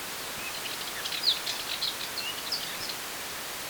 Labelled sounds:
Sardinian Warbler (Curruca melanocephala)
- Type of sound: song
- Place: Conceição de Tavira, Tavira, Faro, Portugal
- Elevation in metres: 90
- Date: 2019-03-07 11:42